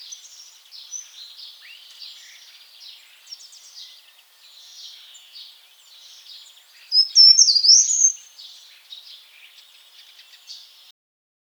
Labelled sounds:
Short-toed Treecreeper (Certhia brachydactyla)